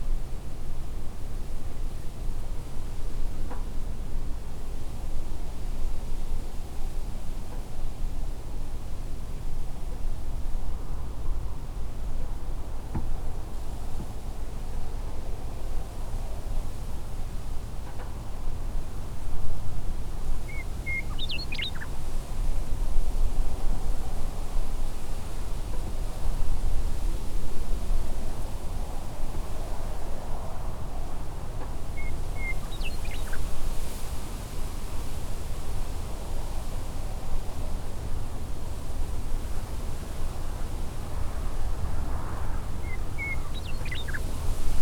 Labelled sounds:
Western Meadowlark (Sturnella neglecta)
- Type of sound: song